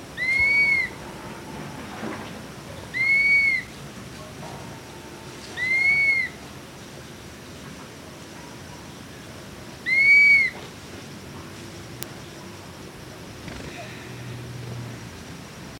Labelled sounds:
Dusky-capped Flycatcher (Myiarchus tuberculifer)
- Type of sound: call